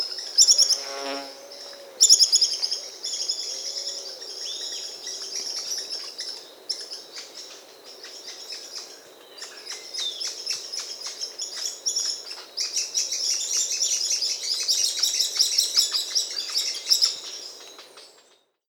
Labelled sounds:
Swallow-winged Puffbird (Chelidoptera tenebrosa)
- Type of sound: call
- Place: Sani Lodge, Sucumbíos, Ecuador
- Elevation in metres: 240
- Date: 2019-05-11 09:30
- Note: same inds. as XC474854